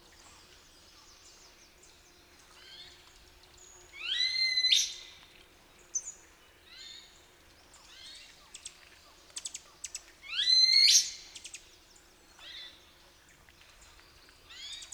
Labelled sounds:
Strong-billed Woodcreeper (Xiphocolaptes promeropirhynchus)